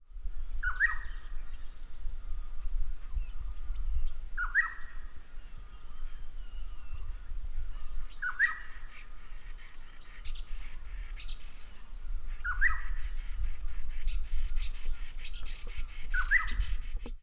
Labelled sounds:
Spot-breasted Scimitar Babbler (Erythrogenys mcclellandi)
- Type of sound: call
- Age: adult
- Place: Khonoma, Kohima, Nagaland, India
- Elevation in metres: 1700
- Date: 2020-02-16 08:30
- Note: Scrub, secondary growth. One bird calling form the undergrowth